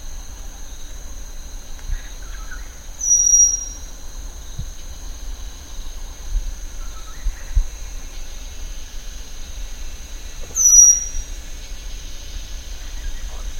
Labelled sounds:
Blue Whistling Thrush (Myophonus caeruleus)
- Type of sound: call